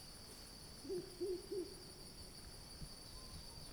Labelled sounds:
Vanuatu Imperial Pigeon (Ducula bakeri)
- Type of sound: call
- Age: adult
- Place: Espiritu Santo (near Batouna), Sanma Province, Vanuatu
- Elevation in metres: 1100
- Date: 2021-08-24 14:58